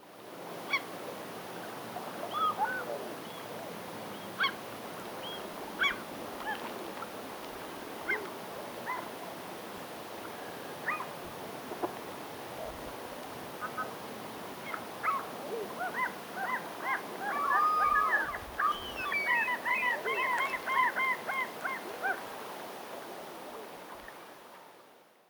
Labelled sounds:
Common Gull (Larus canus)
- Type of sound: call
- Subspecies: canus
- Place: Storøykilen, Bærum, Akershus, Norway
- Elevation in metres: 0
- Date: 2018-04-15 17:30